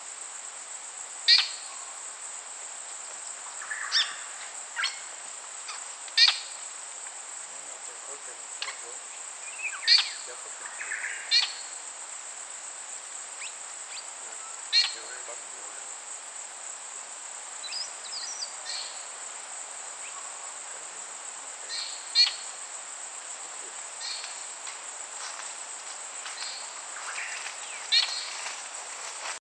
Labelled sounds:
Fork-tailed Drongo (Dicrurus adsimilis)